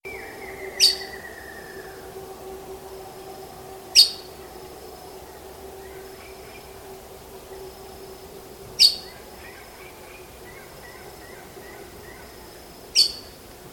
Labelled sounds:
Blue-grey Saltator (Saltator coerulescens)
- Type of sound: call
- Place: Rosário Oeste, Mato Grosso, Brazil
- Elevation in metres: 200
- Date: 2013-08-05 09:00